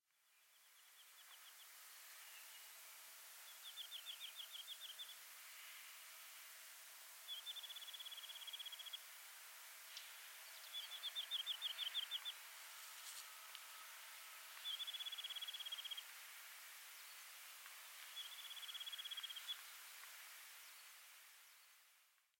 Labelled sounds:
Reed Parrotbill (Calamornis heudei)
- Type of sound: song
- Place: Nanpu sea wall, Tangshan, Hebei, China
- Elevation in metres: 0
- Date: 2013-05-03 07:00